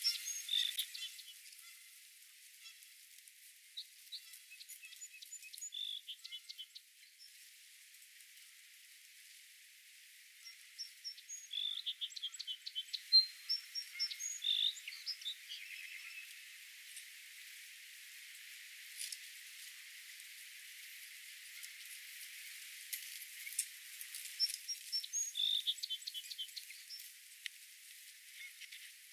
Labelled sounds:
Song Sparrow (Melospiza melodia)
- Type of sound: song